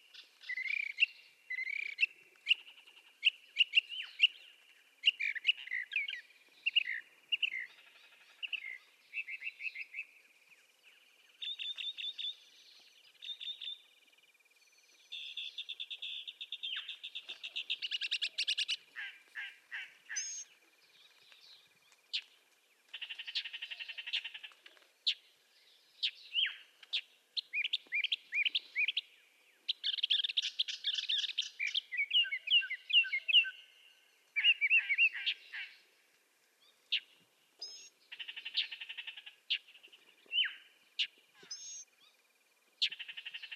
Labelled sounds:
Northern Mockingbird (Mimus polyglottos)
- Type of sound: song